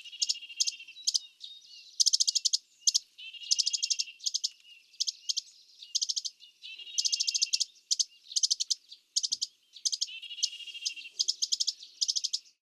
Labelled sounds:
Rufous-breasted Accentor (Prunella strophiata)
- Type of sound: call